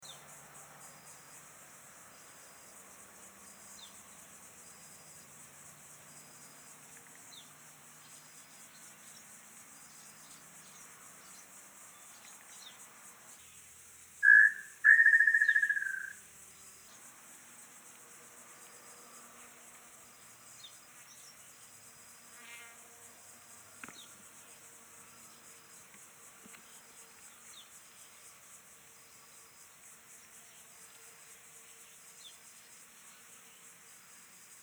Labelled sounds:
Small-billed Tinamou (Crypturellus parvirostris)
- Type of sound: song
- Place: Margem do Rio Turvo, Olímpia, São Paulo, Brazil
- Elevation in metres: 480
- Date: 2018-01-21 09:45